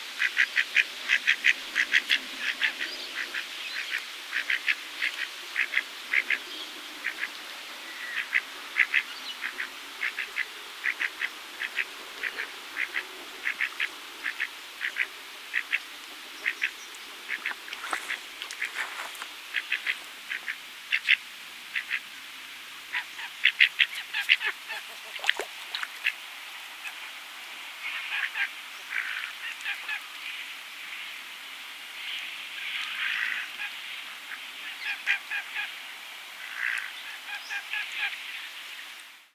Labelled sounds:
Pacific Black Duck (Anas superciliosa)
- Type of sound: call
- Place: Royal National Park, New South Wales, Australia
- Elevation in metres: 40
- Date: 2017-06-03 10:00
- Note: Two pairs interacting with one showing some aggression forcing the second pair into the water